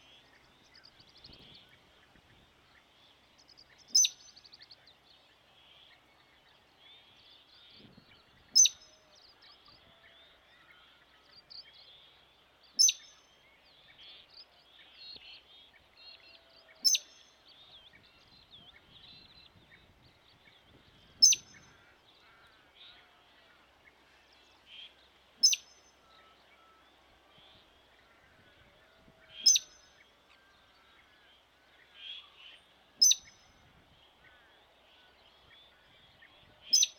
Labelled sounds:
Buff-banded Rail (Hypotaenidia philippensis)
- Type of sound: call